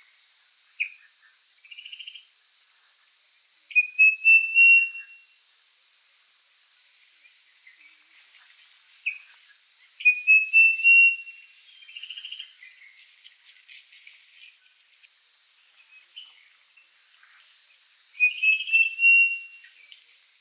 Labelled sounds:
Scaly-breasted Illadopsis (Illadopsis albipectus)
- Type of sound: song